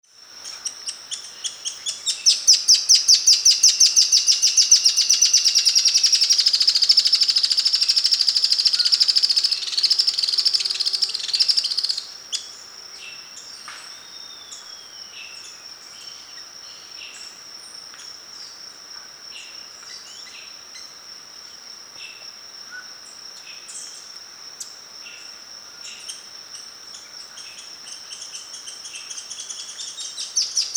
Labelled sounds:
Pink-legged Graveteiro (Acrobatornis fonsecai)
- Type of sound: call, song
- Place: RPPN Serra Bonita, Camacan, Bahia., Brazil
- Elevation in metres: 850
- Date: 2017-05-10 06:30